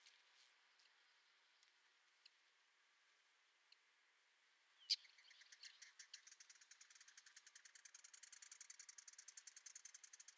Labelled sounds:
Marmora's Warbler (Curruca sarda)